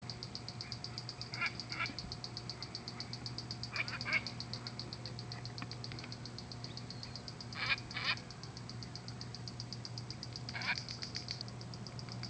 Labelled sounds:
White-faced Ibis (Plegadis chihi)
- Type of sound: call
- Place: Vale do Canal São Gonçalo - Rio Grande, Rio Grande do Sul, Brazil
- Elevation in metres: 0
- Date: 2007-08-05 07:15